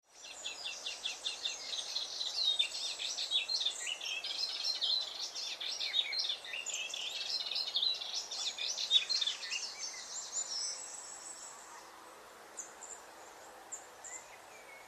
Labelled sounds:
Melodious Warbler (Hippolais polyglotta)
- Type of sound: imitation, song
- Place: Sete Fontes, São Victor (near Braga) Braga, Portugal
- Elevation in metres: 220
- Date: 2020-05-20 10:36